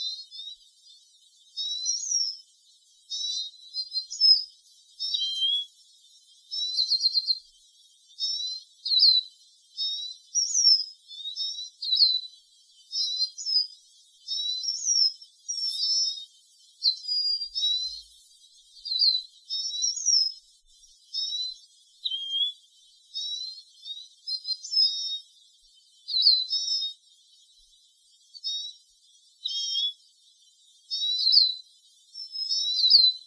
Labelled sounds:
Lesser Goldfinch (Spinus psaltria)
- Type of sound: song